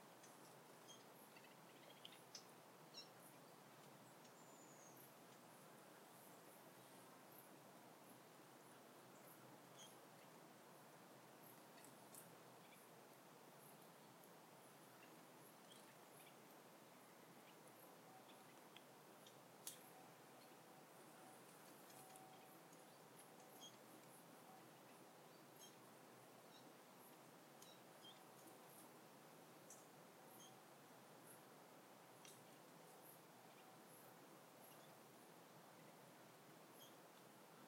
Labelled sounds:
Eurasian Blackcap (Sylvia atricapilla)